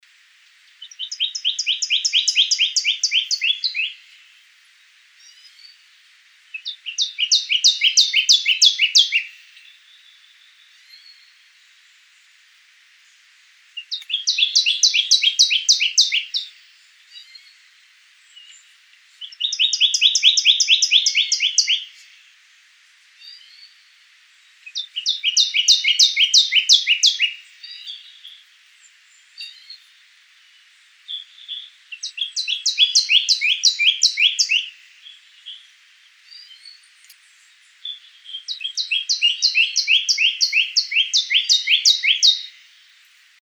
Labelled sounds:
Red-tailed Newtonia (Newtonia fanovanae)
- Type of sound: song
- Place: Andohahela National Park, Manangotsy area, Madagascar
- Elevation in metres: 340
- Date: 2012-11-03